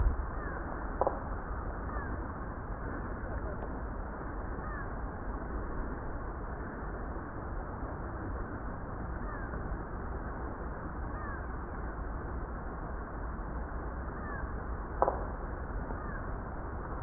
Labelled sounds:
Robust Woodpecker (Campephilus robustus)
- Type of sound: call
- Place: Salseiro, Vidal Ramos, Santa Catarina, Brazil
- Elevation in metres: 450
- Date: 2011-09-03 15:36